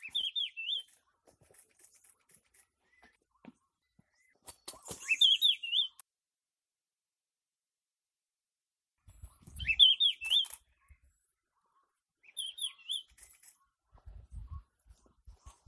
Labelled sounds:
Naga Wren-Babbler (Spelaeornis chocolatinus)
- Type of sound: song
- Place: Kohima, Nagaland, India
- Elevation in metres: 2100
- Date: 2017-04-14 09:30